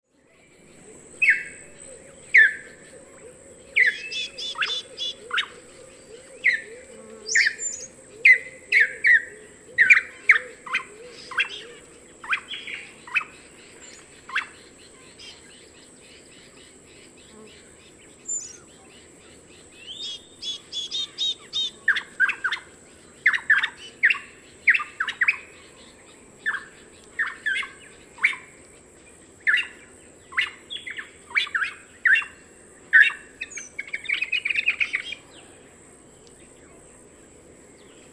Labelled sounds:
Polynesian Wattled Honeyeater (Foulehaio carunculatus)
- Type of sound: call, song
- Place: Upolu, Vailima, Villa Vailima, Western Samoa
- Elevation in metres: 190
- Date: 2012-07-13 13:35
- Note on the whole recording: Same individuals as XC 110480. Birds foraging in flowering palm tree